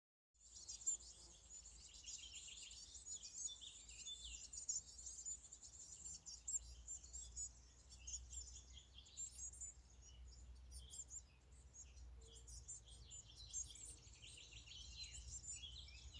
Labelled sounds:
Coal Tit (Periparus ater)
- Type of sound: begging call
- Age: juvenile
- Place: Longobucco, Province of Cosenza, Calabria, Italy
- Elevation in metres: 1200
- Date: 2022-05-22 10:59